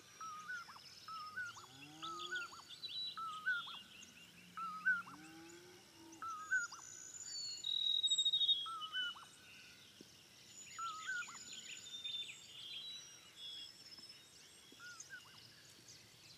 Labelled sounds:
Common Poorwill (Phalaenoptilus nuttallii)
- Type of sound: song